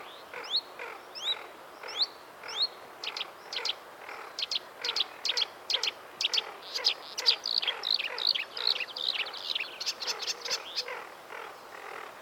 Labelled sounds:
Marsh Warbler (Acrocephalus palustris)
- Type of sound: song